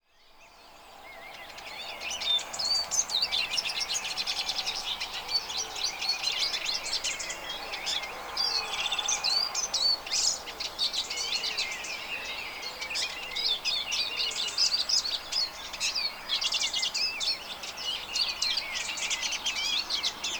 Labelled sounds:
Eurasian Siskin (Spinus spinus)
- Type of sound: song
- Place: Viborg, Viborg Municipality, Central Denmark Region, Denmark
- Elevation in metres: 40
- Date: 2024-04-06 08:20